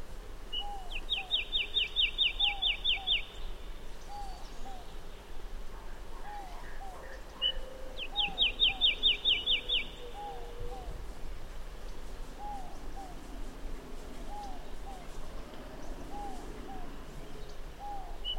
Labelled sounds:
Golden Vireo (Vireo hypochryseus)
- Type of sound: song